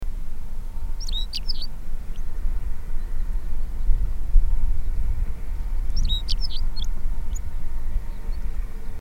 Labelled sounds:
White-rumped Snowfinch (Onychostruthus taczanowskii)
- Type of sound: call
- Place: Sichuan; Flower Lake on the edge of the Tibetan Plateau, nr Ruo Er Gai, China
- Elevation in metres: 3400
- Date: 2012-05-29 14:15
- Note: Due to excessive wind noise I had to filter this cut. Same bird(s) as on XC110999- XC111000. Recording made near the main road, about 4km from the lake